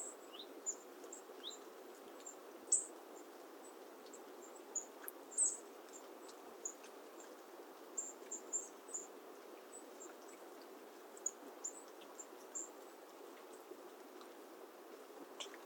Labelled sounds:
Common Firecrest (Regulus ignicapilla)